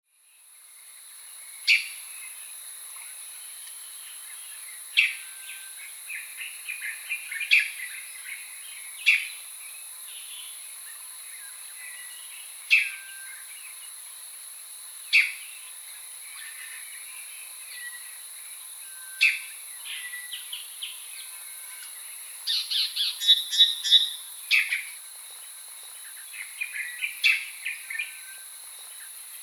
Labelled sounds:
Yellow-streaked Greenbul (Phyllastrephus flavostriatus)
- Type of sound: call
- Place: Mubwindi trail, Ruhija, Bwindi Impenetrable Forest, Uganda
- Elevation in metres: 2200
- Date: 2015-02-27 08:20
- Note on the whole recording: One individual moving through the understorey. Habitat: primary montane forest